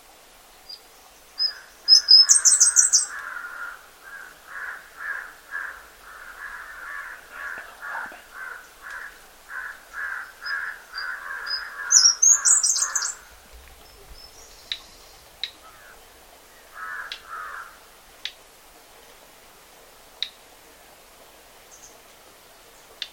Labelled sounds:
Indian Blue Robin (Larvivora brunnea)
- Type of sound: call, song
- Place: Horton Plains, Sri Lanka
- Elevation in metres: 2100
- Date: 2014-12-13 10:00
- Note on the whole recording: I played back the first part of this recording and got the call response